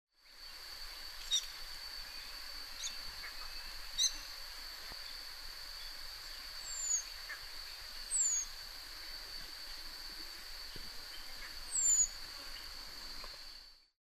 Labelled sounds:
Swamp Flycatcher (Muscicapa aquatica)